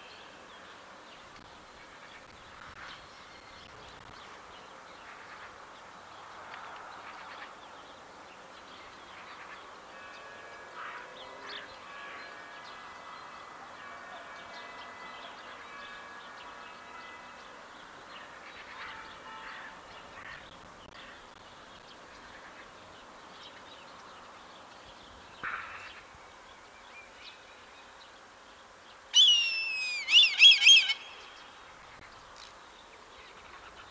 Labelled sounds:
Red Kite (Milvus milvus)
- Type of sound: song